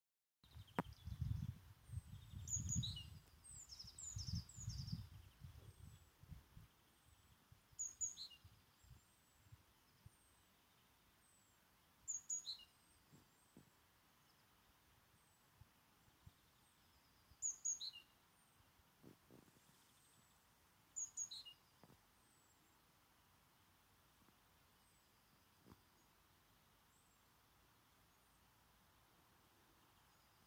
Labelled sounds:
Great Tit (Parus major)
- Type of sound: call
- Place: Norrgården (Librobäck) (near Uppsala), Uppsala, Uppsala län, Sweden
- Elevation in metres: 30
- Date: 2021-03-31 15:30